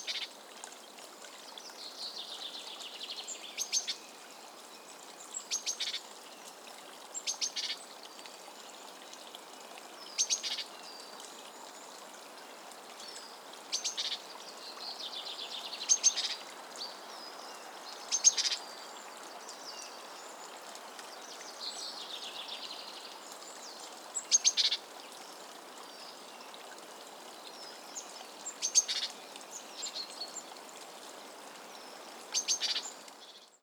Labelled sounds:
Great Tit (Parus major)
- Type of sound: call